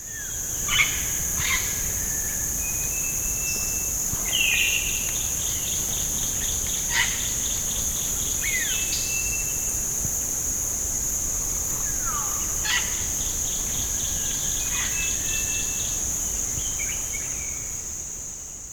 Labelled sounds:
Grey Parrot (Psittacus erithacus)
- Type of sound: call
- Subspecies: erithacus
- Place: Mabira Forest Reserve (The Rain Forest Lodge), Buikwe district, Uganda
- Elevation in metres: 1300
- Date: 2013-06-16 09:00